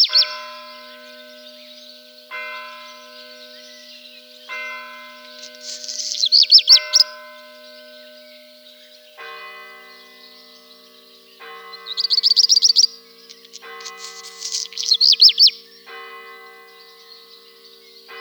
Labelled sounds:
Black Redstart (Phoenicurus ochruros)
- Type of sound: song